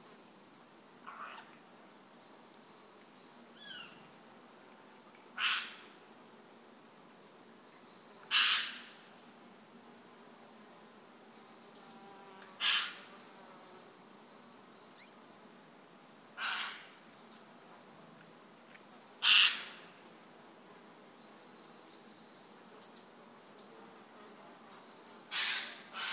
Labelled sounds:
Eurasian Jay (Garrulus glandarius)
- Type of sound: call